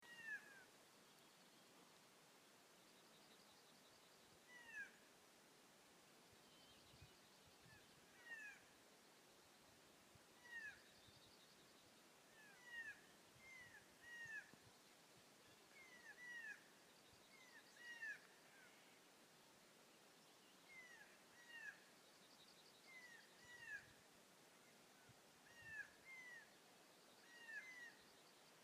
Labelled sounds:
Clark's Nutcracker (Nucifraga columbiana)
- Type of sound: call
- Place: Columbine Campground vicinity, Nye County, Nevada, United States
- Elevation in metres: 2600
- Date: 2015-07-06 09:00
- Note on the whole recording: This bird was one of a flock of a dozen or so, possibly multiple family groups foraging on a hillside of Pinyon-Juniper at about 9500ft elevation